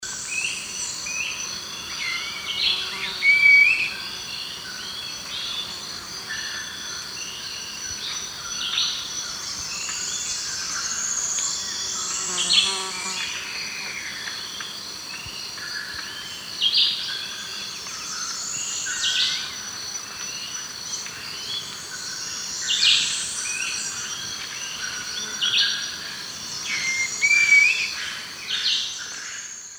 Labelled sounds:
Olivaceous Flatbill (Rhynchocyclus olivaceus)
- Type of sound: song
- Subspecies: olivaceus
- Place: Reserva Biológica de Sooretama, ES, Brazil
- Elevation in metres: 60
- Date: 1997-11-11 07:12
- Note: Humid lowland forest